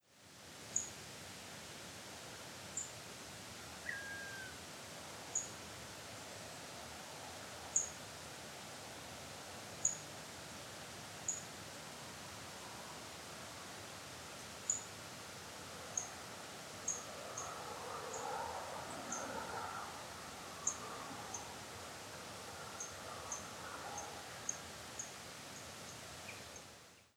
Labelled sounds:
Rustic Bunting (Emberiza rustica)
- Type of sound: call
- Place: Sönnerstgrundet, Umeå, Västerbottens län, Sweden
- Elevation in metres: 0
- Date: 2022-09-04 08:00